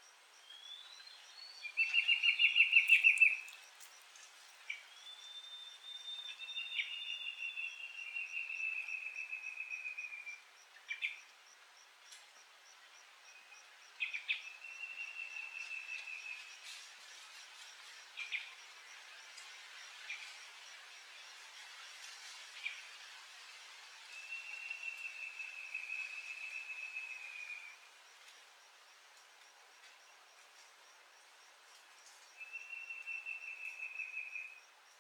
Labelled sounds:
Western Fire-eye (Pyriglena maura)
- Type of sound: song